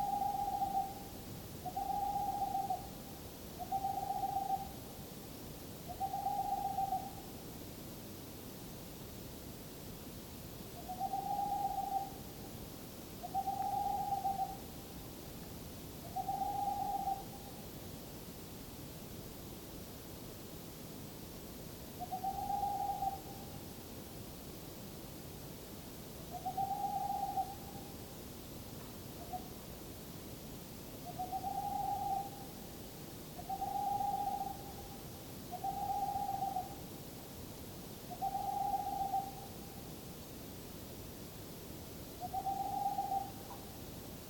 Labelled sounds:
Boreal Owl (Aegolius funereus)
- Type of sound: song